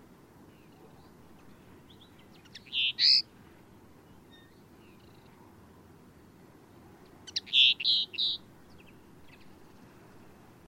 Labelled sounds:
Common Linnet (Linaria cannabina)